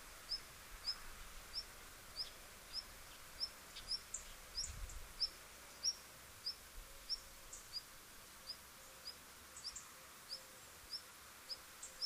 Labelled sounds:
Black Redstart (Phoenicurus ochruros)